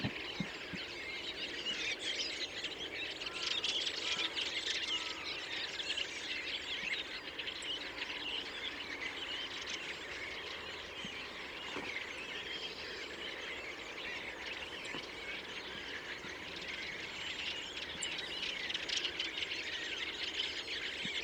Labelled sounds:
Redwing (Turdus iliacus)